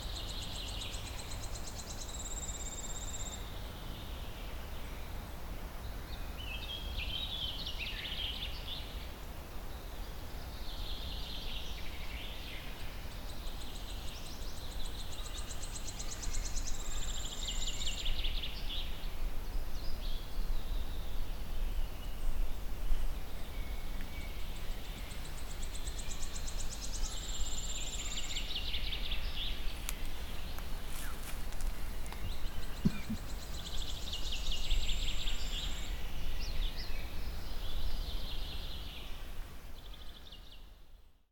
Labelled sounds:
Wood Warbler (Phylloscopus sibilatrix)